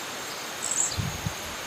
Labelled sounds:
Blue-black Grassquit (Volatinia jacarina)
- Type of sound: song
- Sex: male
- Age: adult
- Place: ESEC de Murici, Murici-AL, Alagoas, Brazil
- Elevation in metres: 600
- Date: 2022-01-12 16:30